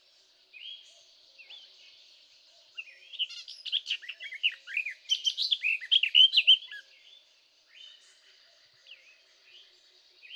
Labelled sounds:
Garden Warbler (Sylvia borin)
- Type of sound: song